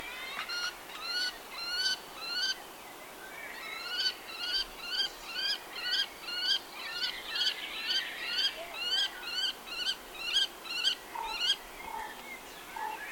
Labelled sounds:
Common Kestrel (Falco tinnunculus)
- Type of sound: call
- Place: Stolowe Mts NP, kłodzki, Województwo dolnośląskie, Poland
- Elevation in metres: 750
- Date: 2019-06-03 20:30
- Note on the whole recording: quarry